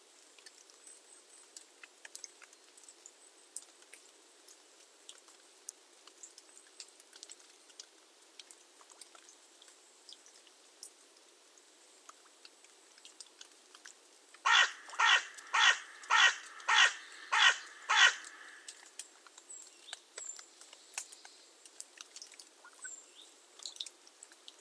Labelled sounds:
Hooded Crow (Corvus cornix)
- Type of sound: call